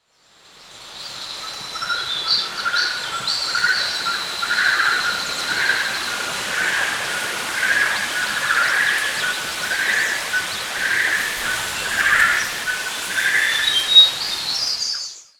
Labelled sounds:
Crimson-headed Partridge (Haematortyx sanguiniceps)
- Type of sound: song
- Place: Silau Silau trail, Mount Kinabalu, Sabah, Borneo, Malaysia
- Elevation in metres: 1600
- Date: 2011-11-04 08:30